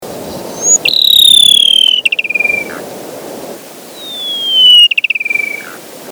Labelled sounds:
African Rock Pipit (Anthus crenatus)
- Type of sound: song
- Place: Tweepoort, Kalahari Oryx, Northern Cape, South Africa
- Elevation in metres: 1200
- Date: 2015-02-16 07:30
- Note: male respond to playback, showing territorial behaviour - dropping wings and tail lifted and hopping on rock. Fly towards me everytime I play a playback and start calling